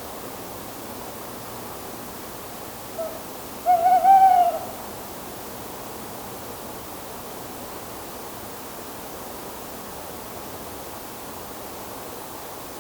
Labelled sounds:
Tawny Owl (Strix aluco)
- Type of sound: song